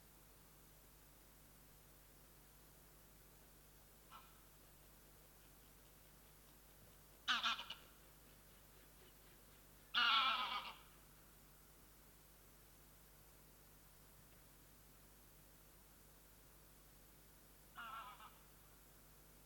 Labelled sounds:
Greylag Goose (Anser anser)
- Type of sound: flight call, nocturnal flight call, wing beats
- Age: adult
- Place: Kinloch, Isle of Rum, Scotland, United Kingdom
- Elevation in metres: 10
- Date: 2021-04-14 02:12